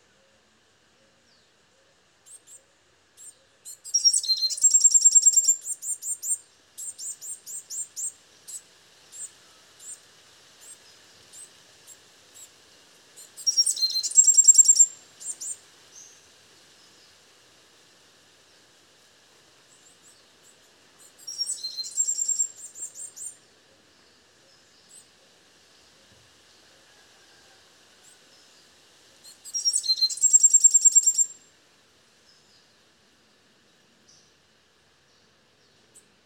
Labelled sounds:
Slate-colored Seedeater (Sporophila schistacea)